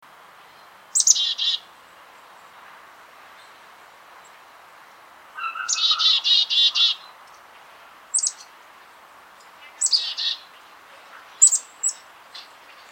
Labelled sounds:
Black-capped Chickadee (Poecile atricapillus)
- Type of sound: call
- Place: 2310 North Wygant Street, North Portland, Multnomah County, Oregon, United States
- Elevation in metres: 60
- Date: 2018-08-11 13:40